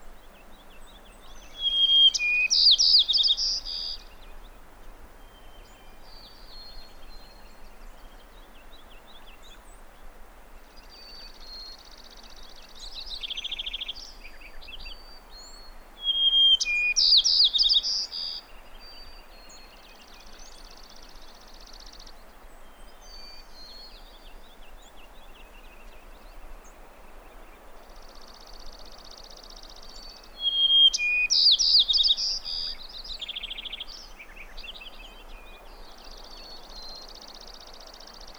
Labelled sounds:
White-crowned Sparrow (Zonotrichia leucophrys)
- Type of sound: song